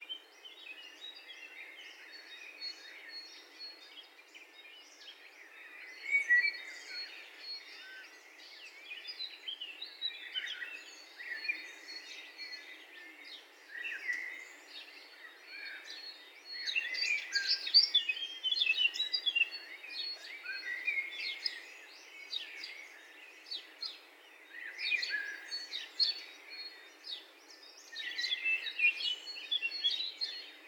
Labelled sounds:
House Sparrow (Passer domesticus)
- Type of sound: call, song
- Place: Bobingen / Schwettinger -in Bayern, Germany
- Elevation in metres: 516
- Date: 2021-05-16